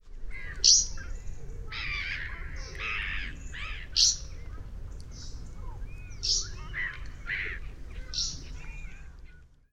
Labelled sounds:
Bluethroat (Luscinia svecica)
- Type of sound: call, buzzy calls
- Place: Estany d'Ivars-Vilasana, El Pla d'Urgell, Catalunya, Spain
- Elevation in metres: 240
- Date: 2020-01-04 10:30